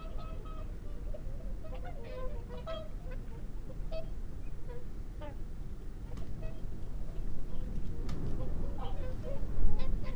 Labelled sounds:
Whooper Swan (Cygnus cygnus)